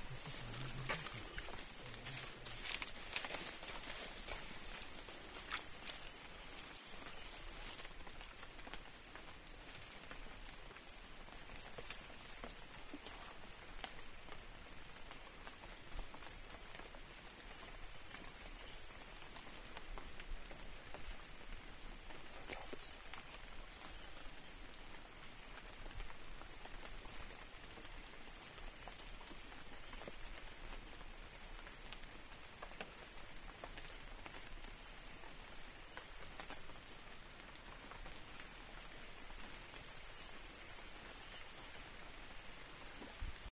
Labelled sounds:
Tanager Finch (Oreothraupis arremonops)
- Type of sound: song